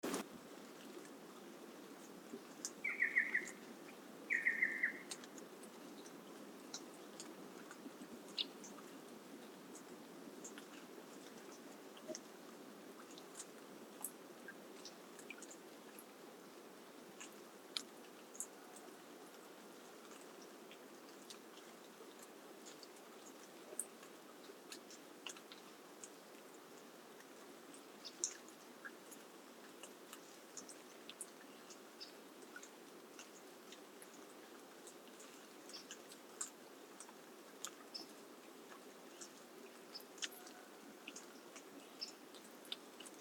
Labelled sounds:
European Green Woodpecker (Picus viridis)
- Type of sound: call
- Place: Augsburg, Siebentischwald, east of past Behringer Hof, Germany
- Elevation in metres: 500
- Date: 2017-07-23 06:00